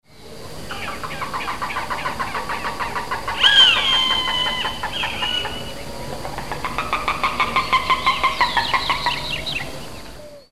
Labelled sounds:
Spot-flanked Gallinule (Porphyriops melanops)
- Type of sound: song
- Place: Saladillo-La Rinconada, Buenos Aires, Argentina
- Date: 2001-12-10